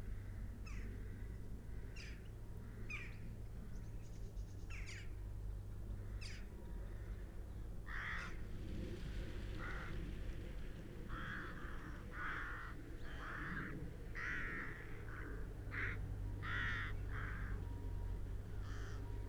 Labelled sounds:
Rook (Corvus frugilegus)